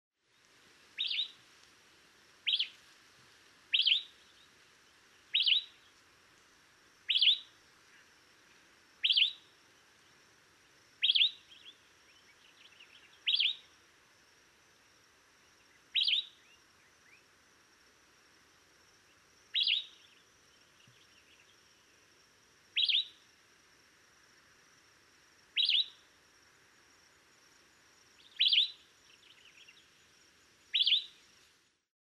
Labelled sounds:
Sombre Greenbul (Andropadus importunus)